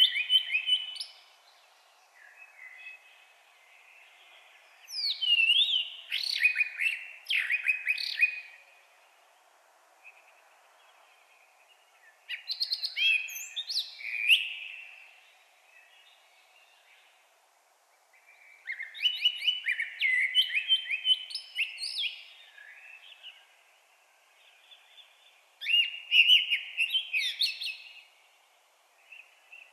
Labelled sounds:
Chinese Blackbird (Turdus mandarinus)